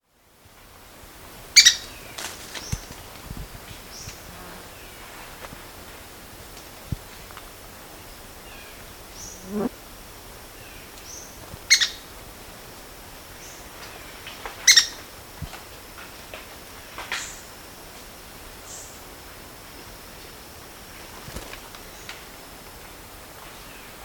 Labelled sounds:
Stub-tailed Spadebill (Platyrinchus cancrominus)
- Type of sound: call
- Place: Chan Chich Lodge, Belize
- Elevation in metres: 140
- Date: 2014-12-25 16:31
- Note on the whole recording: Different individual than XC664488 and XC664489